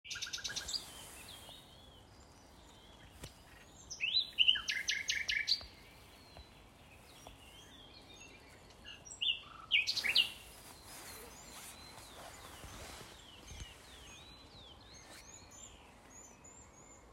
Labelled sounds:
Common Nightingale (Luscinia megarhynchos)
- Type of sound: song
- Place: Hågadalen, Uppsala, Uppland, Sweden
- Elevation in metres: 10
- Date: 2022-05-15 05:30